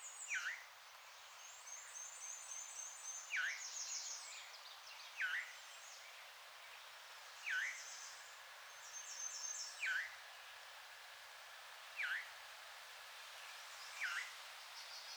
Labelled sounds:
Veery (Catharus fuscescens)
- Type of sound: call